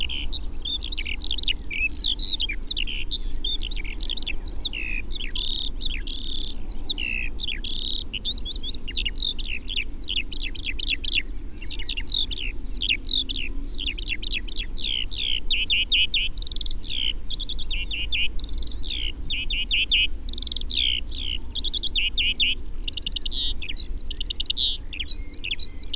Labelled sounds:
Eurasian Skylark (Alauda arvensis)
- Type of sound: song
- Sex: male
- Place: Ryedale District (near Helperthorpe), North Yorkshire, England, United Kingdom
- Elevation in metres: 80
- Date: 2009-06-25 21:28